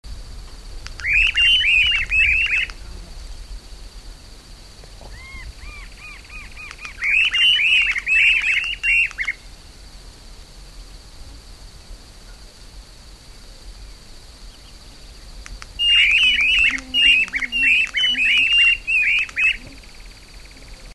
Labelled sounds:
Streamer-tailed Tyrant (Gubernetes yetapa)
- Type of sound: song
- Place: Aguará Ñu, Canindeyú, Paraguay
- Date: 1997-08-15
- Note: Three birds. Between 09:00 and 11:00, well after dawn